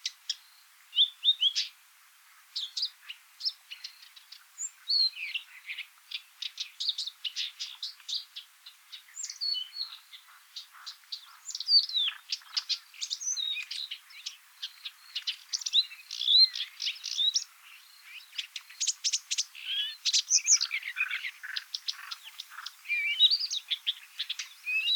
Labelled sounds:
Blyth's Reed Warbler (Acrocephalus dumetorum)
- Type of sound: song